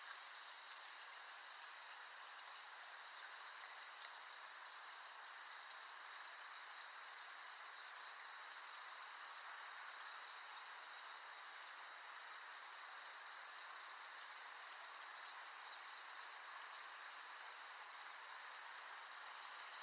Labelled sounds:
Long-tailed Tit (Aegithalos caudatus)
- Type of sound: flight call
- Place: Genneper Parken, Eindhoven, Noord-Brabant, Netherlands
- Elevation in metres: 20
- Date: 2023-01-30 12:12